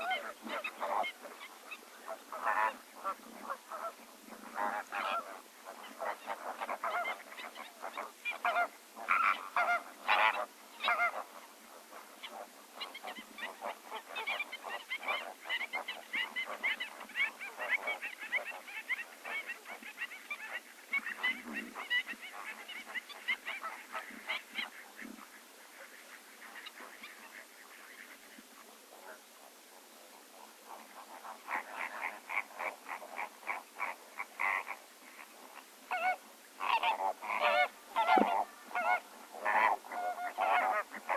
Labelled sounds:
Greater Flamingo (Phoenicopterus roseus)
- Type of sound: call